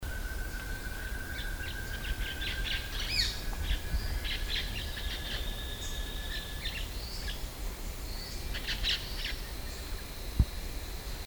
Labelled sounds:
Scaly-headed Parrot (Pionus maximiliani)
- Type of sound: call
- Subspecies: melanoblepharus
- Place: Parque Nacional Itatiaia (Hotel Simon), Rio de Janeiro, Brazil
- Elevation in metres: 1080
- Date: 2004-02-19